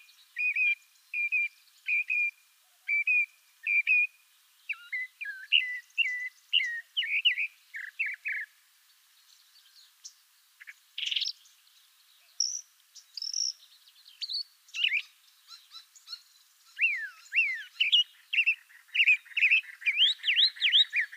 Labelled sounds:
Northern Mockingbird (Mimus polyglottos)
- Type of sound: song